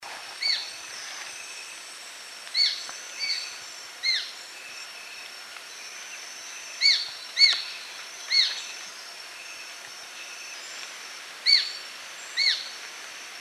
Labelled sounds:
Silvery-flanked Antwren (Myrmotherula luctuosa)
- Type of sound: call
- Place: Estação Ecológica de Murici, Murici, Alagoas, Brazil
- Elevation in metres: 590
- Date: 2007-04-19 13:21